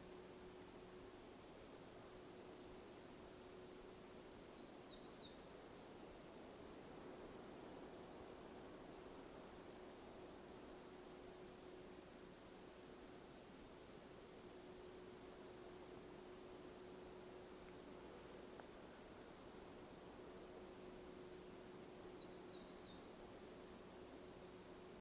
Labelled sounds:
Townsend's Warbler (Setophaga townsendi)
- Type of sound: song